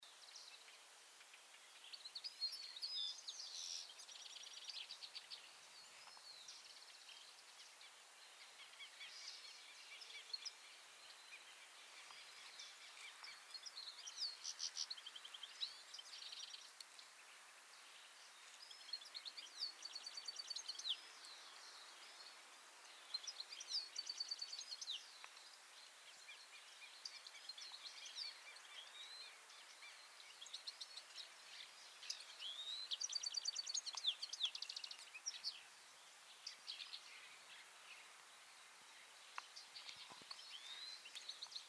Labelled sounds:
European Goldfinch (Carduelis carduelis)
- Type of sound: song
- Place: Argentina Vivero de Miramar, Miramar, Buenos Aires, Argentina
- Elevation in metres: 3
- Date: 2010-01-28